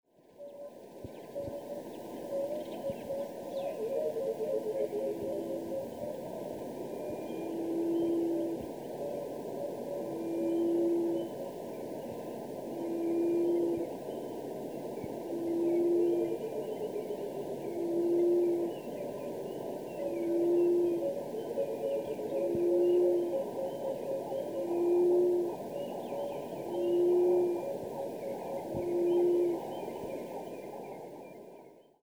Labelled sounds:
Common Buttonquail (Turnix sylvaticus)
- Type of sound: song
- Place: Mjejane Private Game Reserve, Hectorspruit, Mpumalanga, South Africa
- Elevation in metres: 220
- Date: 2017-07-09 06:30
- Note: Hooting call from a single female, hidden in dry grass in a woodland clearing